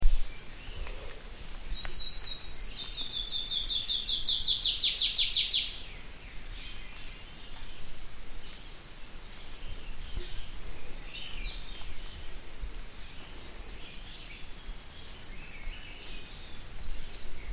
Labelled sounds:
Buff-rumped Warbler (Myiothlypis fulvicauda)
- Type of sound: song
- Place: vereda Pajonal, Anorí, Antioquia, Colombia
- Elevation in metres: 900
- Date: 2016-04-06 07:00
- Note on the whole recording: A single individual was foraging at understory of a premontane forest remnant near to Porce river at Anori, Antioquia.Recording distance was 5 meters. Before was in the collection as XC326980